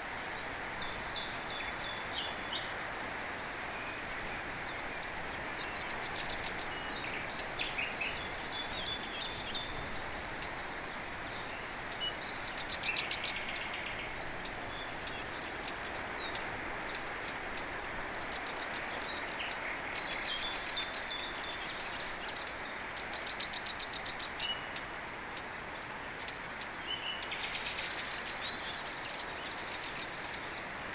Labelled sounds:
Sardinian Warbler (Curruca melanocephala)